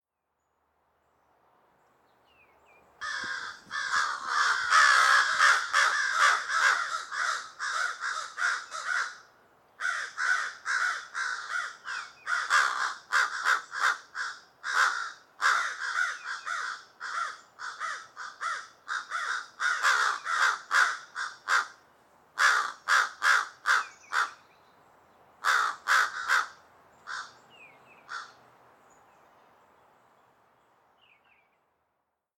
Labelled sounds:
American Crow (Corvus brachyrhynchos)
- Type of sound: alarm call, call
- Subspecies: paulus
- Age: adult
- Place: Skidaway Island, Chatham County, GA USA, United States
- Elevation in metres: 0
- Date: 2020-06-17 14:30
- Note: This raspy call is probably best described as a predator alert call to bring other crows in for defense. In this case there were four birds. One in one tree, three in another. The three may well have been juvenile birds. There were no predators in view. Crows can be heard a great distances mobbing species such as Great Horned Owl